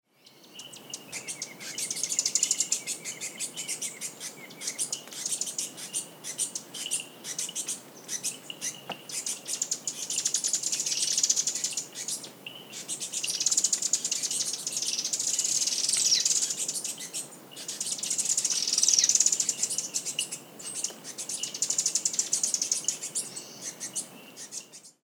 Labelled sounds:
Superciliaried Hemispingus (Thlypopsis superciliaris)
- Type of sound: begging call, song
- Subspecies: nigrifrons
- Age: adult, juvenile
- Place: Esmeraldas: Cayapachupa, Cordillera de Toisán, Cotacachi-Cayapas Ecological Reserve, Ecuador
- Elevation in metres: 3100